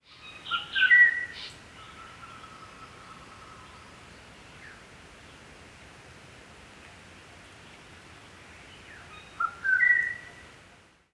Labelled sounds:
Black-hooded Oriole (Oriolus xanthornus)
- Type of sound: song
- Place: Doi Ang Khang, North Western Thailand, Thailand
- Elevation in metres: 1400
- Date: 2011-12-16 06:00